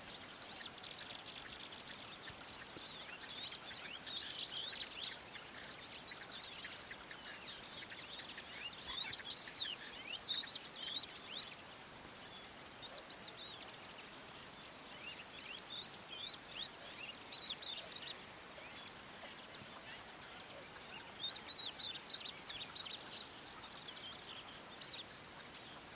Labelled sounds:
Red-legged Partridge (Alectoris rufa)
- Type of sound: song